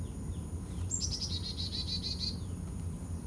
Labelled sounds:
Carolina Chickadee (Poecile carolinensis)
- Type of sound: call
- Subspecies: agilis
- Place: CDT United States La Porte, Texas, United States
- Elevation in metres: 4
- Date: 2010-07-09 08:04